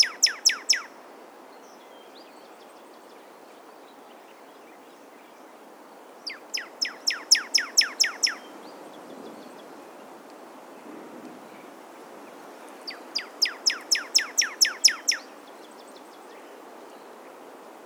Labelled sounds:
Pyrrhuloxia (Cardinalis sinuatus)
- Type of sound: song